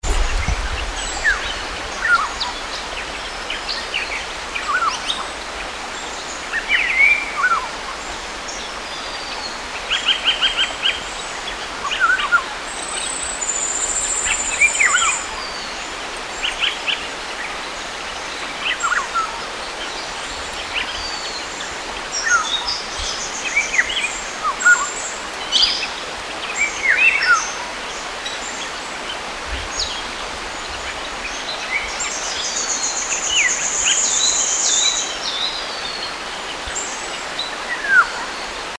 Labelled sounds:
Maroon Oriole (Oriolus traillii)
- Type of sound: song
- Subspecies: traillii
- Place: Jim Corbett National Park, Uttarkhand, India
- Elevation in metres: 600
- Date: 2011-03-04
- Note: Along the Kosi river in deciduous habitat